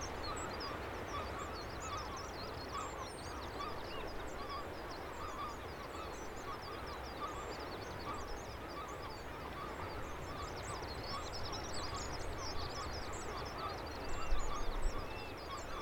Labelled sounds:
European Herring Gull (Larus argentatus)